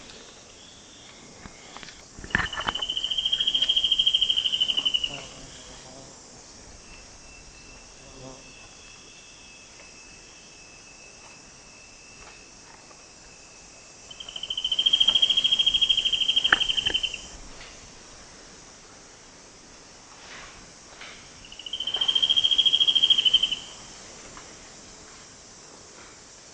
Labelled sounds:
Spot-winged Antbird (Myrmelastes leucostigma)
- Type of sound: song
- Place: Atta Rainforest Lodge, Guyana
- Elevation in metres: 110
- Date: 2019-10-04 11:30